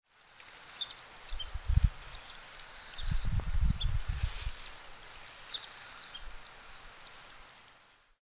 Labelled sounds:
Giant Conebill (Conirostrum binghami)
- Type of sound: song
- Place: Abra Malaga (Polylepis woodland), Peru
- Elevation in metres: 4000
- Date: 2011-11-12 7:00